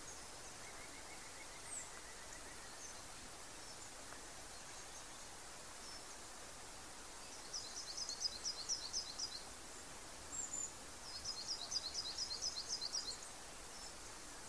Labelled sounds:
Coal Tit (Periparus ater)